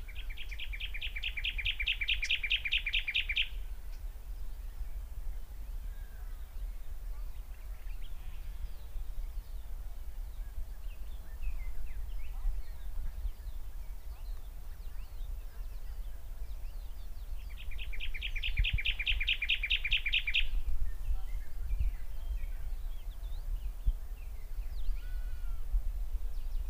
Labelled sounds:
Bangwa Forest Warbler (Bradypterus bangwaensis)
- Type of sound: song